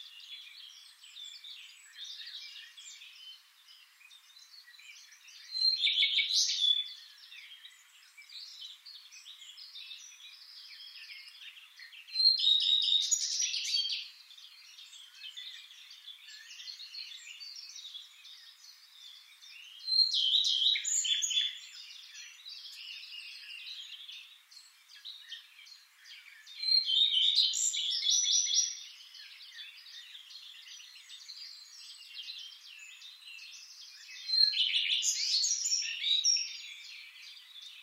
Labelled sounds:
Common Redstart (Phoenicurus phoenicurus)
- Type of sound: song